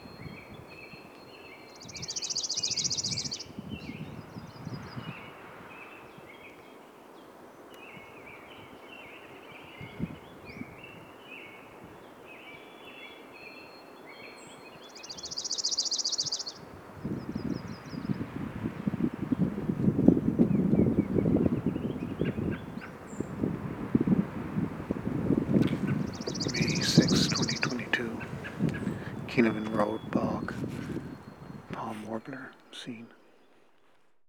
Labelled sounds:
Palm Warbler (Setophaga palmarum)
- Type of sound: song